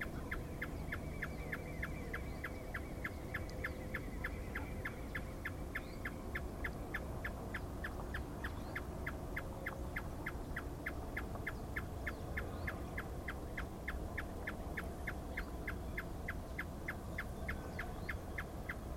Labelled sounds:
Marsh Tapaculo (Scytalopus iraiensis)
- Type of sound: song